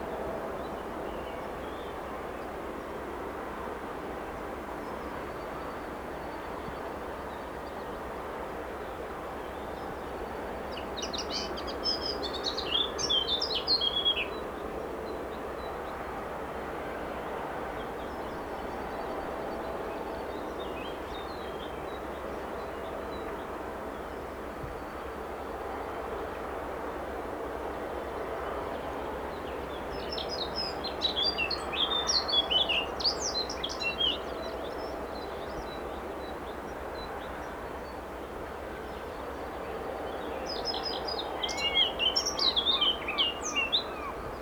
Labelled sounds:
Eurasian Blackcap (Sylvia atricapilla)
- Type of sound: song